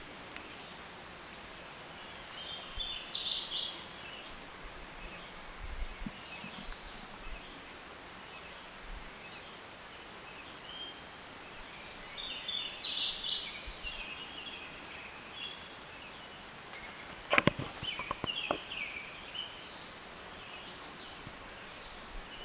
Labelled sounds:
Hooded Warbler (Setophaga citrina)
- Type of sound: song
- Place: Tennessee (near Caryville), Campbell County, Tennessee, United States
- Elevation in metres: 900
- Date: 2017-07-22 07:30
- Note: Song at 2.8 and 12.1